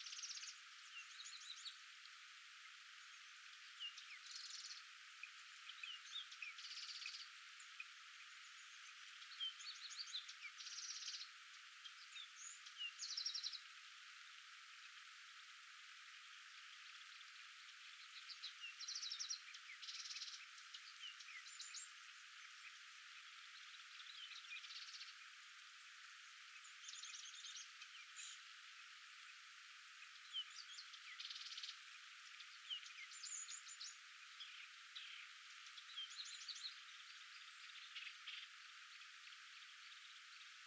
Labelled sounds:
Grass Wren (Cistothorus platensis)
- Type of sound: song